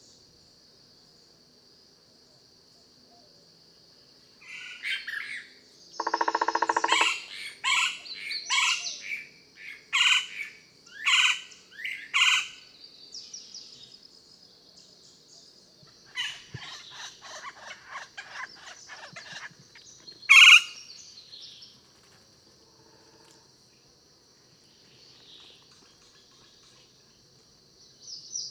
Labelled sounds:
Gila Woodpecker (Melanerpes uropygialis)